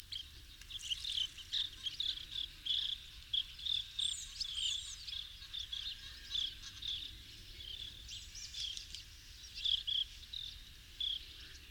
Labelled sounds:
Baird's Sandpiper (Calidris bairdii)
- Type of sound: flight call
- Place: Iztapalapa (near Ciudad de México), Ciudad de México, Mexico
- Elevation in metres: 2200
- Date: 2020-09-07 08:30